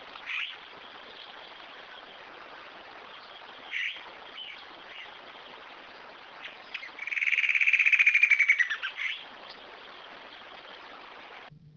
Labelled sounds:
Black-capped Antwren (Herpsilochmus atricapillus)